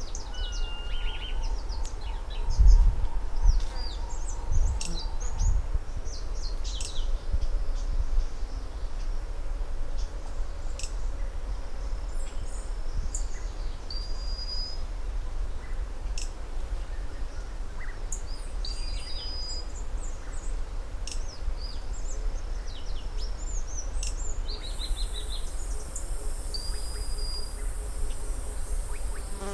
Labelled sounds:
Red-faced Crimsonwing (Cryptospiza reichenovii)
- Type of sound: song